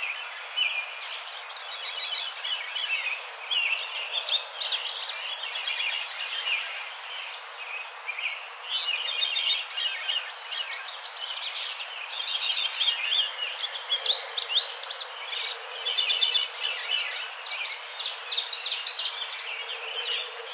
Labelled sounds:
Veery (Catharus fuscescens)